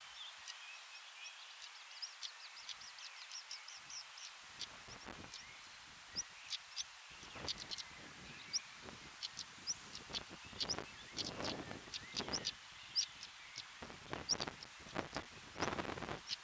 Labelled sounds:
European Stonechat (Saxicola rubicola)
- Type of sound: call
- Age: adult, juvenile
- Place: RSPB Franchises Lodge, United Kingdom
- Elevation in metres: 60
- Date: 2021-05-18 12:38
- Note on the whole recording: Slight High pass filter added to take away some of the background noise